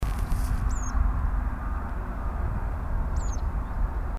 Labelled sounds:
Red-throated Pipit (Anthus cervinus)
- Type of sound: flight call
- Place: Zb. Rydzyna, Gmina Rydzyna (near Dąbcze), leszczyński, Greater Poland Voivodeship, Poland
- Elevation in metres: 90
- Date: 2013-10-10 16:30
- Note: The recording was not modified. Bird flying over a fallow land